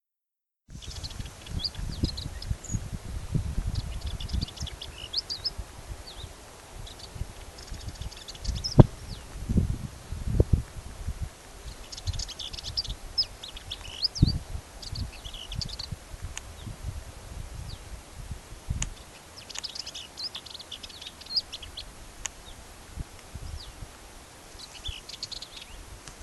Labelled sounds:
Rüppell's Warbler (Curruca ruppeli)
- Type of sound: song
- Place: Ezor Be'er Sheva, Be'er Sheva, South District, Israel
- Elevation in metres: 420
- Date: 2014-03-19 08:30